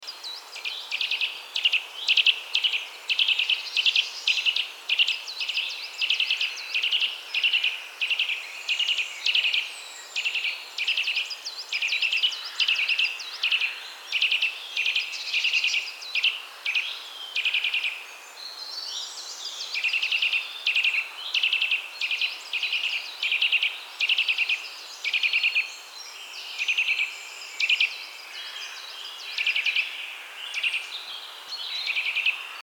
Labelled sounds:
Eurasian Nuthatch (Sitta europaea)
- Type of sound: call?
- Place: Dwingelderveld, Drenthe, Netherlands
- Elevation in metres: 5
- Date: 2009-04-01